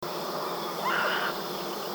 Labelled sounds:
Snowy Egret (Egretta thula)
- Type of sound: call
- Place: Piracicaba, São Paulo, Brazil
- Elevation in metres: 500
- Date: 2016-10-27 08:30
- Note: FCF1962 - Fonoteca Casa da Floresta